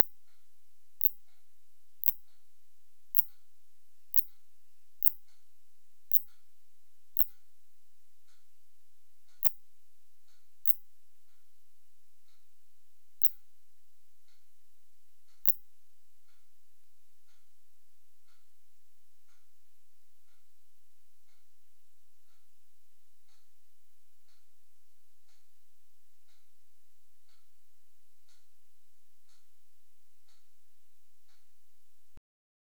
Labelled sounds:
Mediterranean Katydid (Phaneroptera nana)
- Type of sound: ? calling song
- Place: Baden-Württemberg, Heidelberg, 28 vii 2018, coll. Martina Heller, location:, Germany
- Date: 2018-08-01 02:19